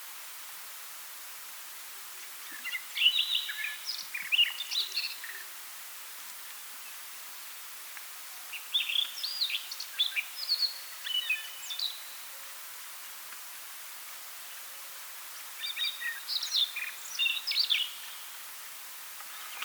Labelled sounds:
Siberian Rubythroat (Calliope calliope)
- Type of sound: song